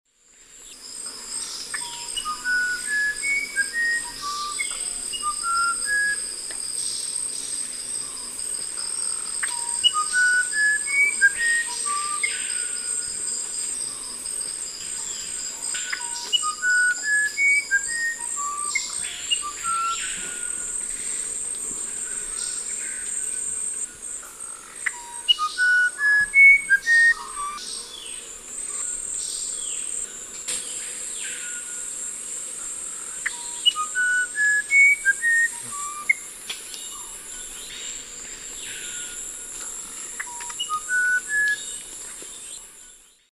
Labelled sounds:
Musician Wren (Cyphorhinus arada)
- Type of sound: song
- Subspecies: salvini
- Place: Sucumbíos: 'Sacha Lodge', n bank Río Napo, Ecuador
- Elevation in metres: 220